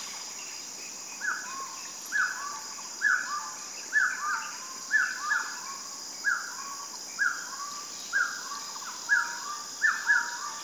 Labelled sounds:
Taiwan Partridge (Arborophila crudigularis)